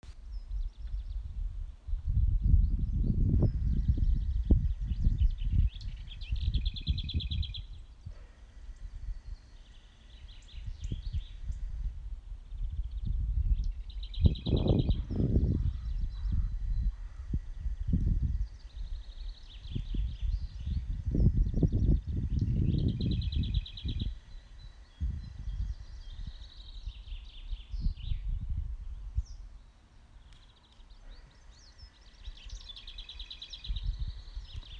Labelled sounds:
Lesser Whitethroat (Curruca curruca)
- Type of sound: song
- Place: Lejsta, Uppsala, Uppsala län, Sweden
- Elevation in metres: 30
- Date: 2020-05-10 08:30